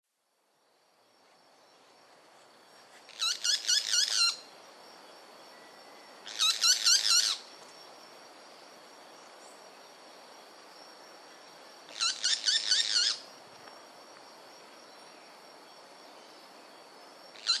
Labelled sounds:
Boat-billed Flycatcher (Megarynchus pitangua)
- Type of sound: uk
- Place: Caripe-Quebrada Grande, Venezuela
- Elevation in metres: 1200
- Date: 2006-12-21 07:00